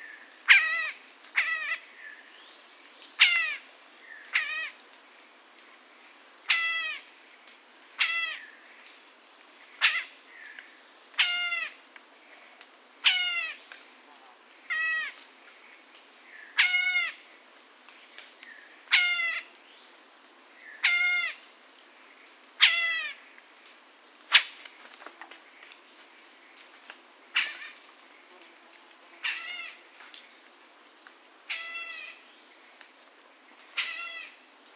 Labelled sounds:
Amazonian Barred Woodcreeper (Dendrocolaptes certhia)
- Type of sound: call